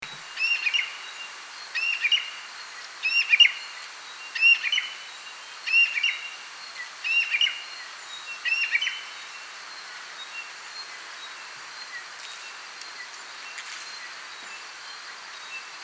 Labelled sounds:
Red-winged Francolin (Scleroptila levaillantii)
- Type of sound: song
- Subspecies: crawshayi
- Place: Chelinda Campground, Nyika National Park, Rumphi, Northern Region, Malawi
- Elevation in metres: 2300
- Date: 2015-12-01 18:20